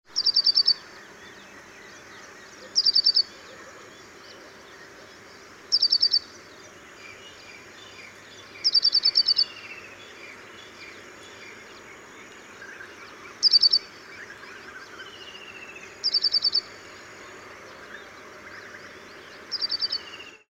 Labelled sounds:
Ashy Prinia (Prinia socialis)
- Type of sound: call
- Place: Sultanpur Bird Sanctuary, India
- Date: 2019-04-05 07:30